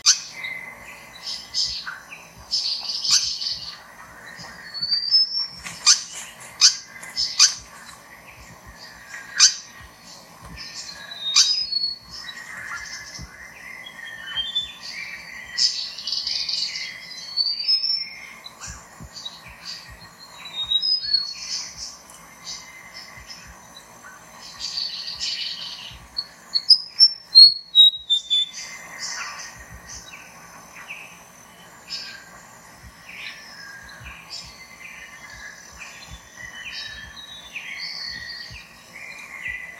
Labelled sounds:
White-throated Fantail (Rhipidura albicollis)
- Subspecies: atrata